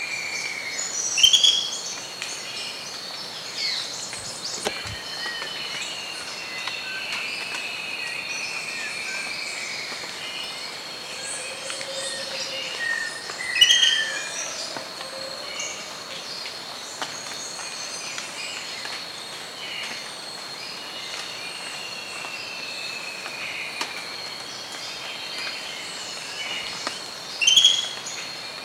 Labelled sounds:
Scale-crested Pygmy Tyrant (Lophotriccus pileatus)
- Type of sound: call
- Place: Obra la Toma, Tachira, Venezuela
- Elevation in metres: 1100
- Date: 2000-08-03 07:00
- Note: ID certainty 100%. (Archiv. tape 115 side A track 36 seq. A)